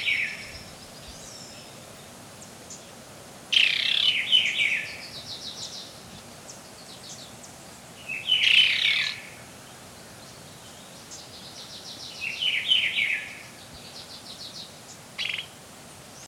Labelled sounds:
Grey-headed Antbird (Ampelornis griseiceps)